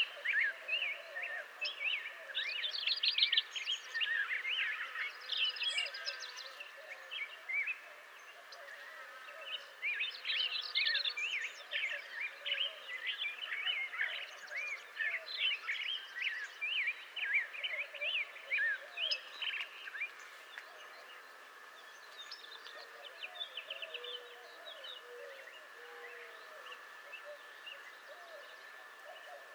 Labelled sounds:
Lincoln's Sparrow (Melospiza lincolnii)